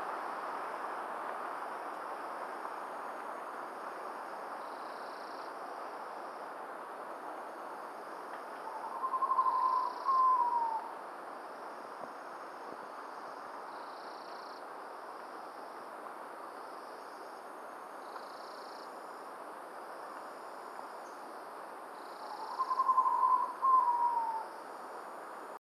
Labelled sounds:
Philippine Pitta (Erythropitta erythrogaster)
- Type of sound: song